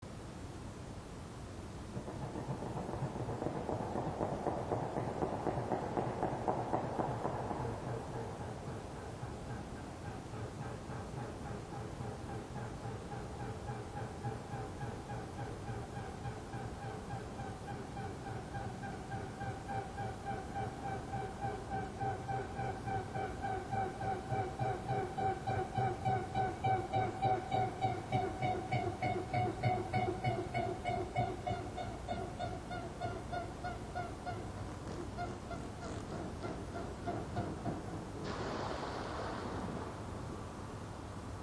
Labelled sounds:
Mute Swan (Cygnus olor)
- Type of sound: wingbeat
- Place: Lochousice, Plzeň-North District, Plzeň Region, Czech Republic
- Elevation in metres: 400
- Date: 2023-04-15 22:00
- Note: Taking off and landing on the water surface